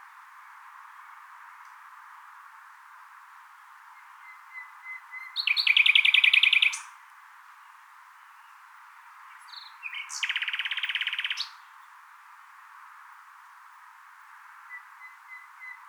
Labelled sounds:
Common Nightingale (Luscinia megarhynchos)
- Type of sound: song